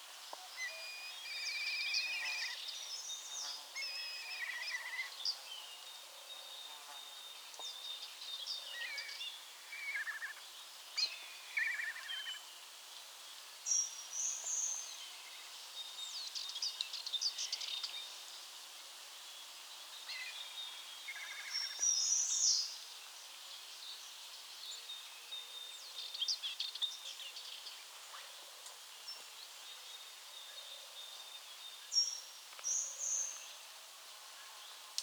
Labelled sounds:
Black Kite (Milvus migrans)
- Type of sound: flight call
- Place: El Condado (near Almonte), Huelva, Andalucía, Spain
- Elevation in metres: 0
- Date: 2018-05-05 09:00